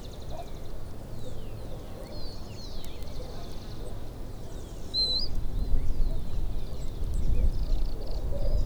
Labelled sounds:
Curve-billed Tinamou (Nothoprocta curvirostris)
- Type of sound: song
- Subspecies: curvirostris
- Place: San Antonio de Pichincha HIPODROMO, Metropolitan District of Quito, Pichincha, Ecuador
- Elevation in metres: 2800
- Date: 2023-05-18 17:27